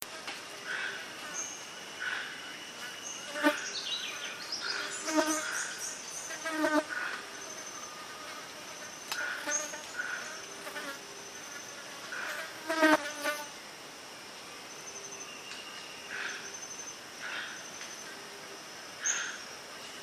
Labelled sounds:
Toco Toucan (Ramphastos toco)
- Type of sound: song
- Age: adult
- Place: Fazenda São Miguel, Itajá, Goiás, Brazil
- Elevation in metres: 550
- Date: 2023-10-19 7:46
- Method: in the hand